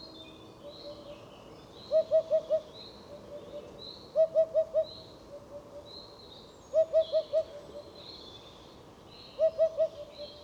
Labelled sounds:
Eurasian Hoopoe (Upupa epops)
- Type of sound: song